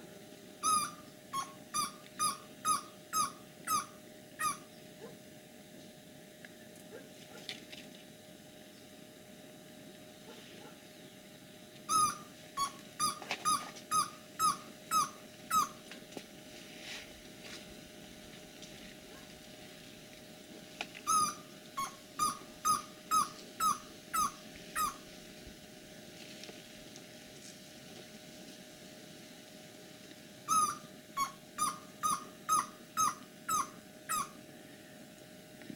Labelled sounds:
Pale-billed Antpitta (Grallaria carrikeri)
- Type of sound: song